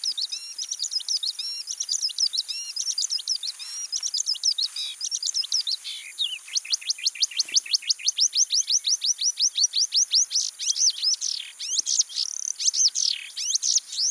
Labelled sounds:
Oriental Skylark (Alauda gulgula)
- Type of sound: song
- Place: Divar Island, North Goa, Goa, India
- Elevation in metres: 0
- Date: 2016-09-09 07:30